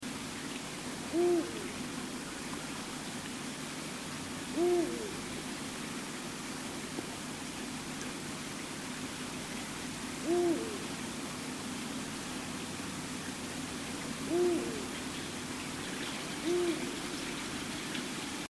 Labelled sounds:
Eurasian Eagle-Owl (Bubo bubo)
- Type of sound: song
- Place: Tivedens National Park, Västergötland, Sweden
- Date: 1978-03-12
- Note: One of the last aboriginal Eagelowl in south Sweden before reintroduction